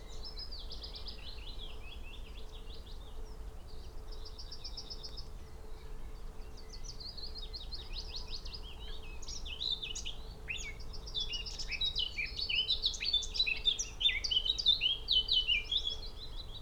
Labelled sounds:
Eurasian Blackcap (Sylvia atricapilla)
- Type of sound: song